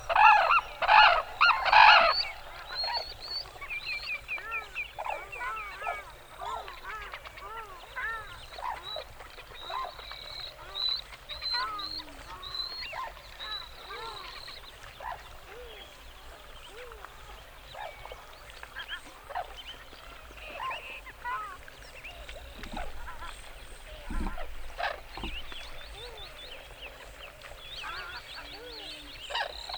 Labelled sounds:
Sarus Crane (Antigone antigone)
- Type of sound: call
- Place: Bharatpur, Rajasthan, India
- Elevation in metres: 180